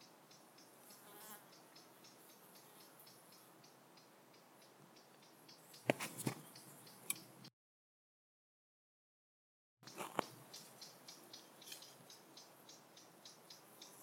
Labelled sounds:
Eurasian Blackcap (Sylvia atricapilla)